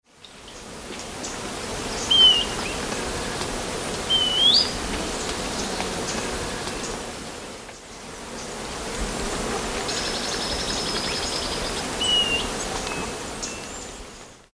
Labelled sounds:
Loja Tyrannulet (Zimmerius flavidifrons)
- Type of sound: call, song
- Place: Loja: Bosque de Hanne, 2 km WSW Utuana, Ecuador
- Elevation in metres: 2500
- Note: Moore et al. 2013: Bird Sounds of Ecuador DVD Last interval halved